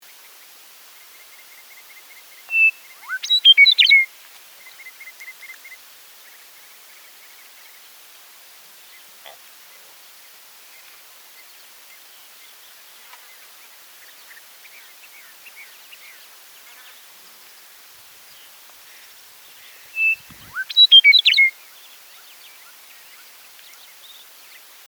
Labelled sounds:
Western Meadowlark (Sturnella neglecta)
- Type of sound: song
- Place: Lincoln County, Nevada, United States
- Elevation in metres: 1800
- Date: 2018-04-29 10:00
- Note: about 70ft away in sagebrush steppe with sparse pinyon-juniper